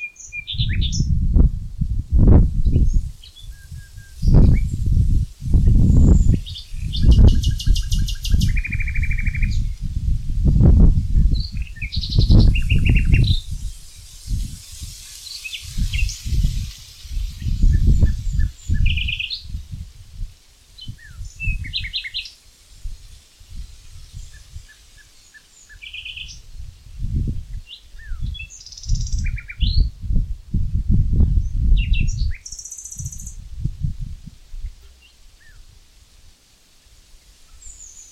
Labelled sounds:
Common Nightingale (Luscinia megarhynchos)
- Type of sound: song